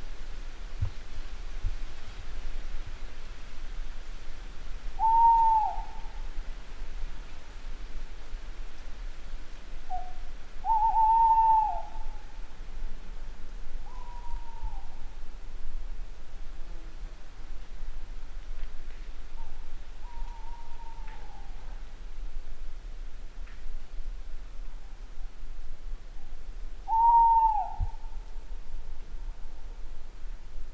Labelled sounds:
Tawny Owl (Strix aluco)
- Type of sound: song